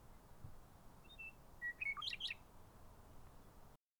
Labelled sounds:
Western Meadowlark (Sturnella neglecta)
- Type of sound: call, song, subsong
- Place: Thompson-Nicola J (near Savona), Thompson-Nicola, British Columbia, Canada
- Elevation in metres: 600
- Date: 2020-04-25 14:00
- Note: Quickly identified as a Western Meadowlark recording out of the grasslands of Kamloops B.C